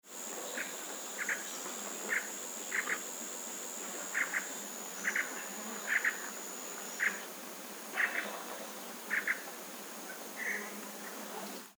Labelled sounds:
White-throated Greenbul (Phyllastrephus albigularis)
- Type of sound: call
- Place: Budongo Forest, Uganda
- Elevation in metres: 1100
- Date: 2015-03-14 10:36